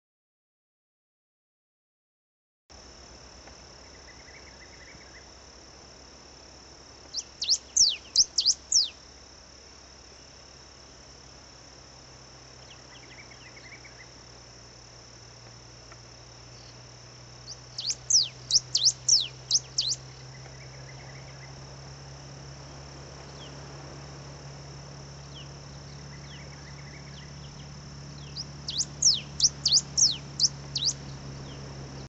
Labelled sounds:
Black-and-rufous Warbling Finch (Poospiza nigrorufa)
- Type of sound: song
- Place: Minas, Uruguay
- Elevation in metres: 200
- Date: 2006-04-02 14:00